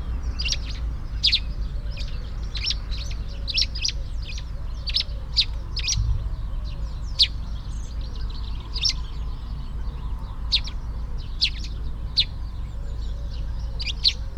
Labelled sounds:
Eurasian Tree Sparrow (Passer montanus)